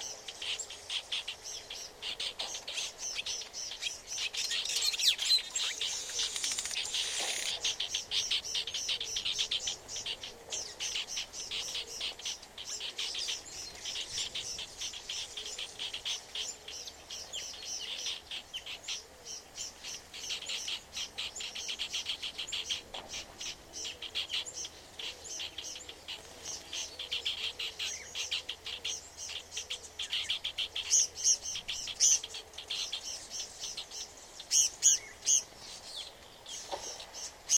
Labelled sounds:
Village Weaver (Ploceus cucullatus)
- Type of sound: song